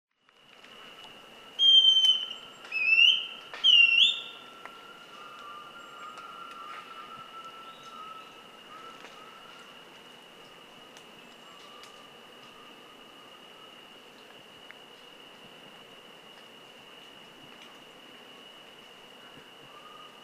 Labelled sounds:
Brown-winged Schiffornis (Schiffornis turdina)
- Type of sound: song
- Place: Estrada da Mineradora Sinop, Mato Grosso, Brazil
- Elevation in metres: 320
- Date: 2016-07-31 17:30